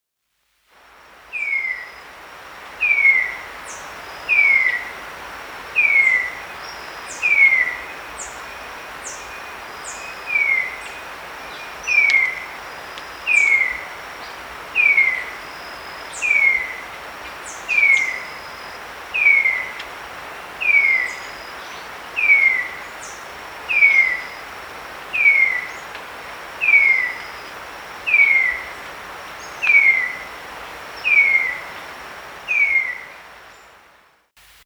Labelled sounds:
Slaty-capped Shrike-Vireo (Vireolanius leucotis)
- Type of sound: song
- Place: Yanachaga Chemillen, Peru
- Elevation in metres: 1000